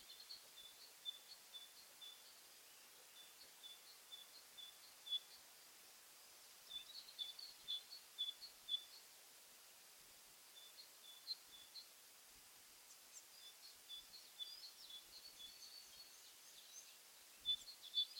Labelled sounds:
Semicollared Flycatcher (Ficedula semitorquata)
- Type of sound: song